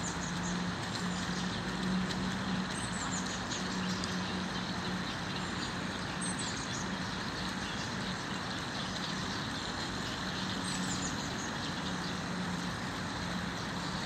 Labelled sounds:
Eurasian Reed Warbler (Acrocephalus scirpaceus)
- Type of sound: song